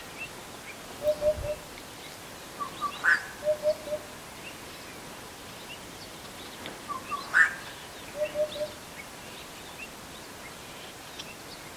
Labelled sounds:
Bokmakierie (Telophorus zeylonus)
- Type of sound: song
- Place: Rietvlei nr 2, Montagu, Western Cape, South Africa
- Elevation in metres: 440
- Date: 2017-08-13 13:20
- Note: hoohoocruch! song phrase Duetting with a hoopoe. Not actually, of course (probably). Just seems that way ;-)